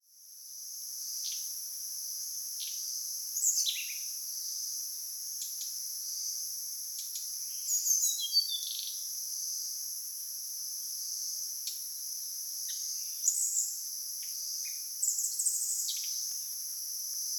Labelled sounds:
Hill Blue Flycatcher (Cyornis whitei)
- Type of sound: mimicry/imitation, song
- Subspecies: whitei
- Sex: male
- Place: Doi Suthep-Pui NP, Thailand
- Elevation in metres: 1600
- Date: 2022-04-09 08:00